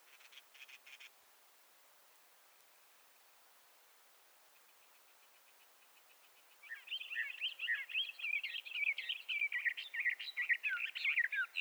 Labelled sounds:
Bendire's Thrasher (Toxostoma bendirei)
- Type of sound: song